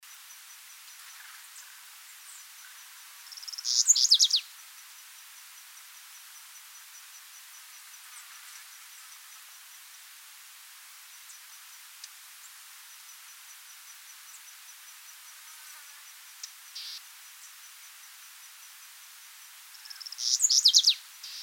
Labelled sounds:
Cinnamon-breasted Bunting (Emberiza tahapisi)
- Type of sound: song
- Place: North Shewa, Oromia, Ethiopia
- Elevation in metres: 2500
- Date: 2015-01-03 16:30